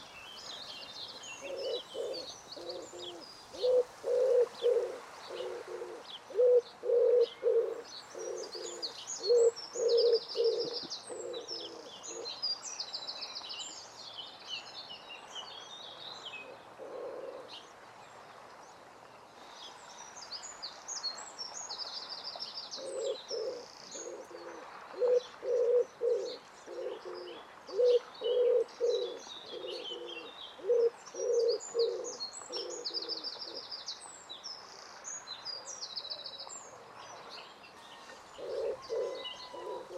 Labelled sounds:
Common Wood Pigeon (Columba palumbus)
- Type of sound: song
- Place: Îles Chausey, Granville, Manche, Normandie, France
- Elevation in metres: 10
- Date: 2022-05-13 09:30